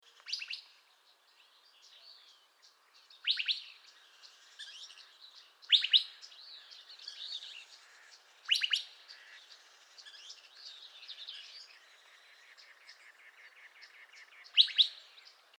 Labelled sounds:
Curve-billed Thrasher (Toxostoma curvirostre)
- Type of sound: call
- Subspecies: celsum
- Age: adult
- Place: Portal, Arizona, United States
- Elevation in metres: 1400
- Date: 2022-07-31 06:12